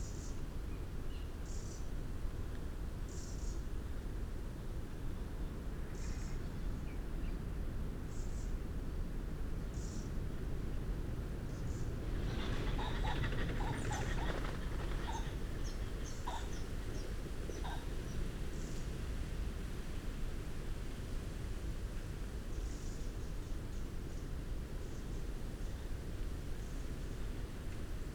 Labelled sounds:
Common Pheasant (Phasianus colchicus)
- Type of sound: call